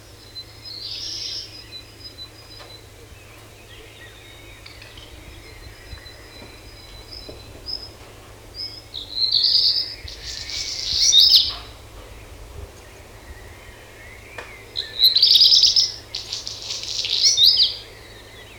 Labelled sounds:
Black Redstart (Phoenicurus ochruros)
- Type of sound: song
- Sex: male
- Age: adult
- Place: Arrondissement de Gap (near Chorges), Hautes-Alpes, Provence-Alpes-Côte d'Azur, France
- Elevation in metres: 1000
- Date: 2023-03-25 06:00